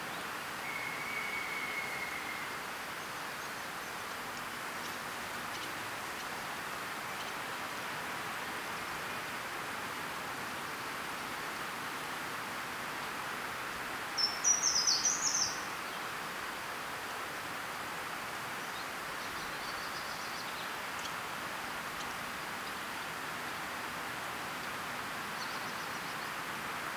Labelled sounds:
Short-toed Treecreeper (Certhia brachydactyla)
- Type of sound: call
- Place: Monte Gordo, Vila Real de Santo António, Faro, Portugal
- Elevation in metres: 0
- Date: 2019-02-28 16:10